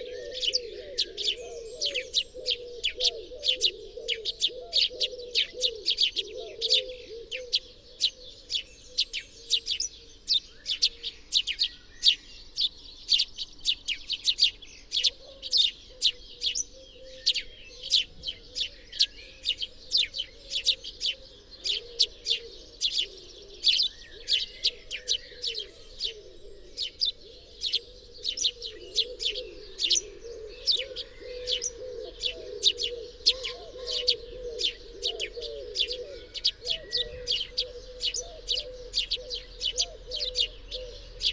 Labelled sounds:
Eurasian Tree Sparrow (Passer montanus)
- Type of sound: call